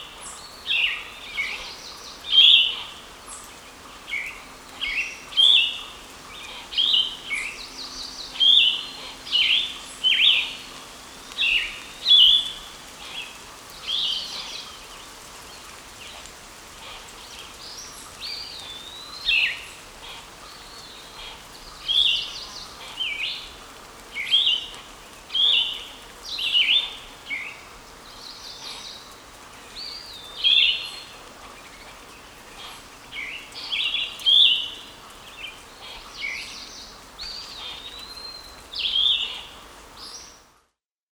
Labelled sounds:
Yellow-throated Vireo (Vireo flavifrons)
- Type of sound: song